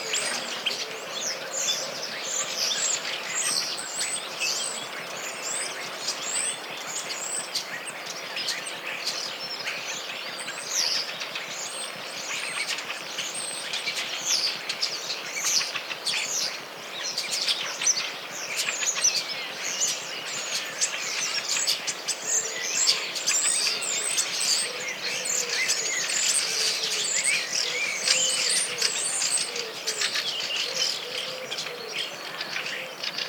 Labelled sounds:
Common Starling (Sturnus vulgaris)
- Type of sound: song